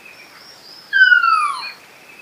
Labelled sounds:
Black-headed Berryeater (Carpornis melanocephala)
- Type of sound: song
- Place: Antonina, Parana Pousada Vila Flor Sede Orninthos, Brazil
- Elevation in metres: 70
- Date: 2019-04-18 9:37